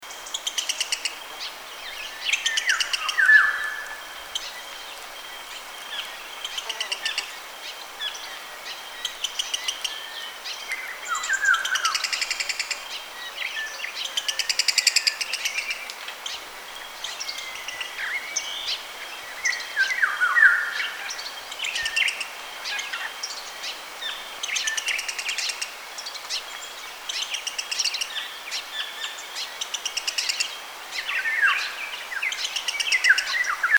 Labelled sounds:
Groundscraper Thrush (Turdus litsitsirupa)
- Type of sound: call
- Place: Dzalanyama Forest Reserve, southern access road, Central Region, Malawi
- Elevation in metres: 1200
- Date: 2015-11-26 11:07
- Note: Several birds together, one calling from mid canopy as they left the area in response to my presence. Possibly an alarm call